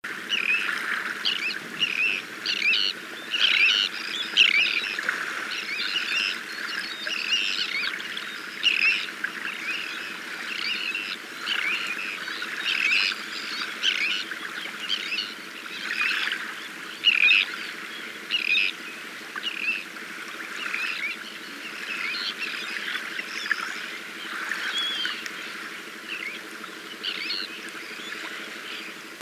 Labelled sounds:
Sandwich Tern (Thalasseus sandvicensis)
- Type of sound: flight call
- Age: adult
- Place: Nowy Dwór Gdański County, Pomeranian Voivodeship, Poland
- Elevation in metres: 0
- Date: 2013-09-05 15:06
- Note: Adult bringing the food to the colony, and after while delivered fish to the young